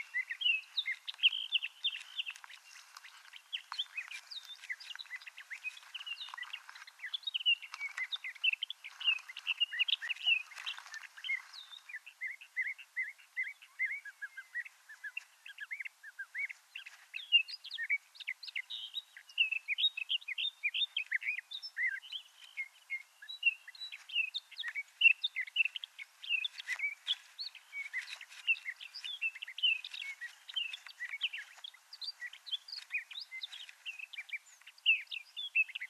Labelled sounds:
Sage Thrasher (Oreoscoptes montanus)
- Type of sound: song